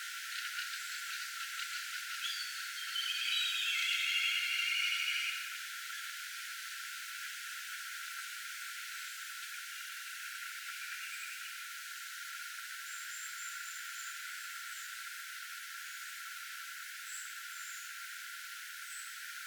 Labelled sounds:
Black Kite (Milvus migrans)
- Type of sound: call